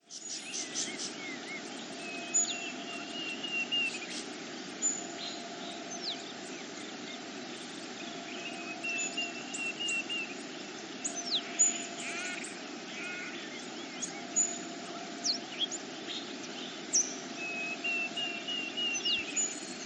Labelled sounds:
Diederik Cuckoo (Chrysococcyx caprius)
- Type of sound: song
- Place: Lake Nzilu south shore approach, Congo (Democratic Republic)
- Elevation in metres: 1300
- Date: 2018-02-17 09:00
- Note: Miombo scrubland